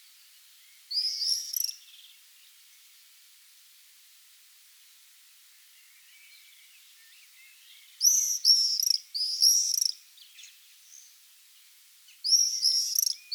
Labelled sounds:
Common Swift (Apus apus)
- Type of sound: call